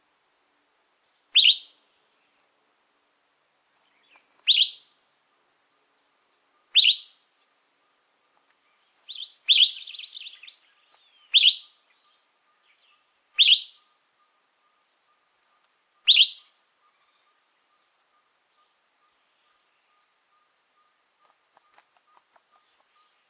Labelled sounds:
Sombre Greenbul (Andropadus importunus)
- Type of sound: subsong
- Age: adult
- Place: Fish River war graves, Bathurst district, Eastern Cape, South Africa
- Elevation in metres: 150
- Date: 2021-02-19 11:22
- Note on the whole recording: Two birds interacting and flying around on occasion